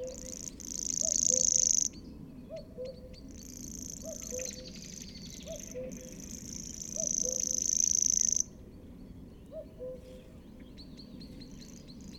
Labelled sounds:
Common Grasshopper Warbler (Locustella naevia)
- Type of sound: song